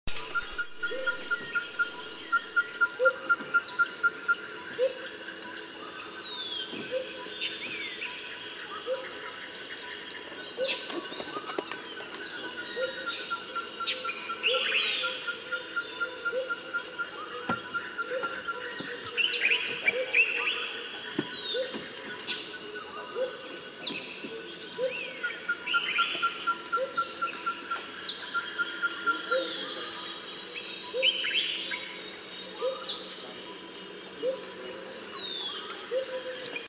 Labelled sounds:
Yellow-billed Barbet (Trachyphonus purpuratus)
- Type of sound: song
- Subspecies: goffinii
- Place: Kakum NP, Ghana
- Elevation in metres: 210
- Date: 2016-01-14 08:36